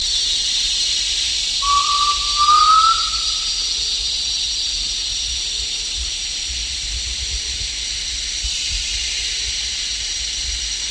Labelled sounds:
Bornean Peacock-Pheasant (Polyplectron schleiermacheri)
- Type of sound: song
- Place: Sungai Wain Protection Forest, East Kalimantan, Borneo, Indonesia
- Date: 2001-12-19
- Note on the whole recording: Previously published on AVoCet as AV5522. Certainty: 100%. ID determined by: not specifically indicated; matches XC cuts. GPS: xeno-canto